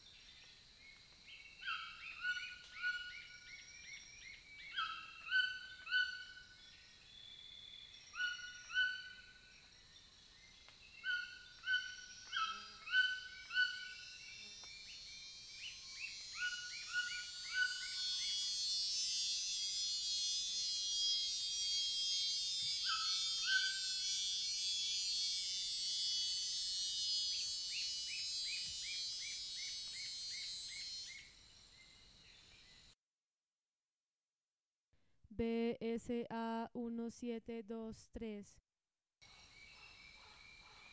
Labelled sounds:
White-throated Toucan (Ramphastos tucanus)
- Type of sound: song